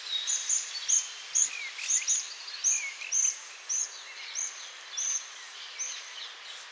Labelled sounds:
Water Pipit (Anthus spinoletta)
- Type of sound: flight call
- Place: Gif-sur-Yvette, Essonne, Île-de-France, France
- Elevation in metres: 70
- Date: 2020-02-23 19:00